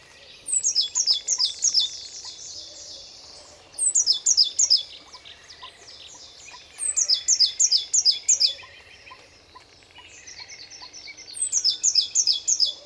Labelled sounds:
African Blue Tit (Cyanistes teneriffae)
- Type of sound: song
- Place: Kénitra, Kénitra, Rabat-Salé-Kénitra, Morocco
- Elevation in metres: 20
- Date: 2019-03-17 08:00